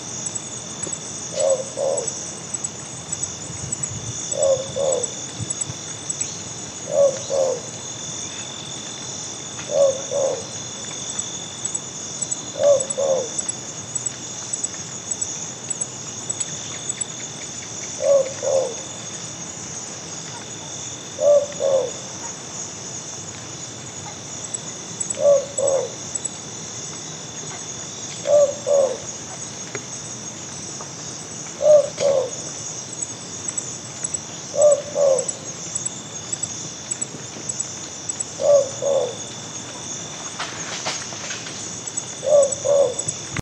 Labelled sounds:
Australian Boobook (Ninox boobook)
- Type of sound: call